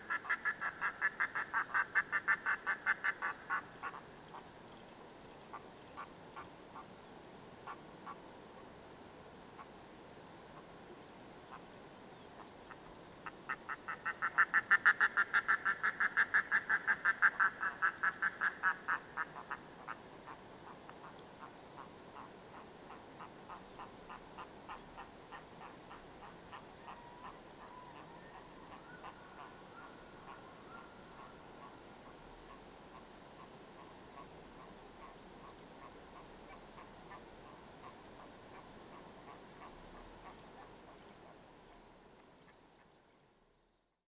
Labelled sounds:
Red-throated Loon (Gavia stellata)